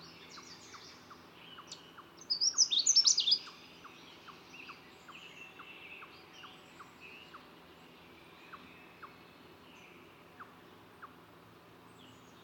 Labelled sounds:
Canada Warbler (Cardellina canadensis)
- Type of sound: song